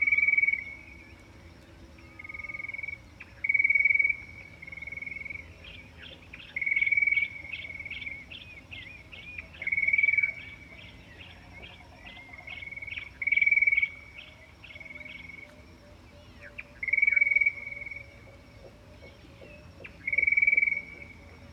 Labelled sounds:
Brubru (Nilaus afer)
- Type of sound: song